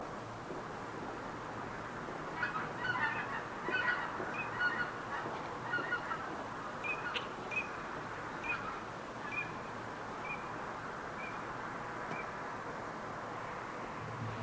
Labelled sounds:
Eurasian Teal (Anas crecca)
- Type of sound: call
- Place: Driel, Overbetuwe, Gelderland, Netherlands
- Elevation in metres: 10
- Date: 2017-03-10 19:40